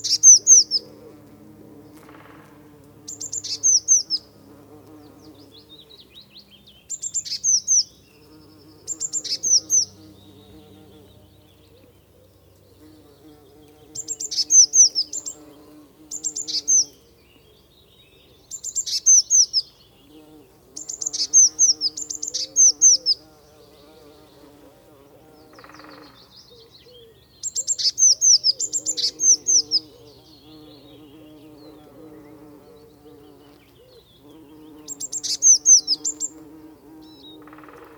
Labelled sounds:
Eurasian Blue Tit (Cyanistes caeruleus)
- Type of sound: song